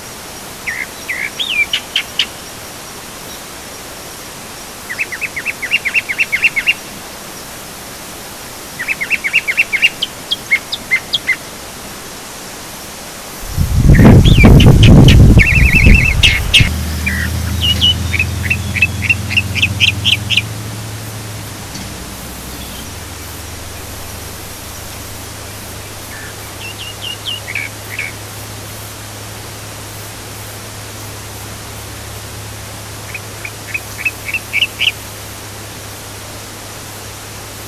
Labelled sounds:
Chalk-browed Mockingbird (Mimus saturninus)
- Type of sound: call